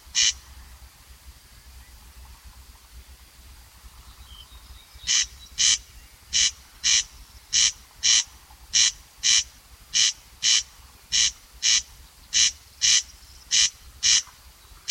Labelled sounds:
Corn Crake (Crex crex)
- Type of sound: song